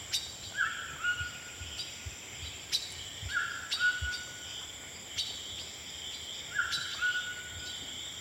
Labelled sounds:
White-throated Toucan (Ramphastos tucanus)
- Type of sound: song
- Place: Roura, Arrondissement of Cayenne, French Guiana
- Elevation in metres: 320
- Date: 2022-11-09
- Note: +12dB